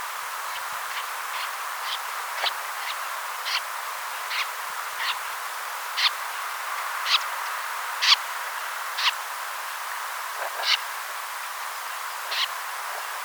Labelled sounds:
Common Snipe (Gallinago gallinago)
- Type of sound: call, flight call
- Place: Cape Clear Island, Cork, County Cork, Ireland
- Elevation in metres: 50
- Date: 2017-10-31 14:00